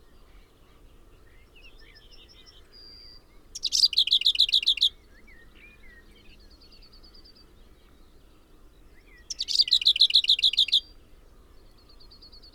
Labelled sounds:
Lesser Whitethroat (Curruca curruca)
- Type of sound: song